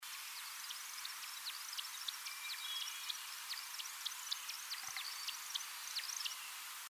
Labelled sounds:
American Woodcock (Scolopax minor)
- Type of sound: flight call
- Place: Tahquamenon Cabins, Chippewa County, Michigan, United States
- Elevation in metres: 220
- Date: 2016-05-01 06:00